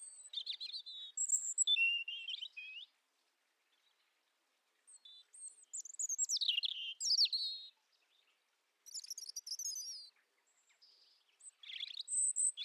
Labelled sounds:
European Robin (Erithacus rubecula)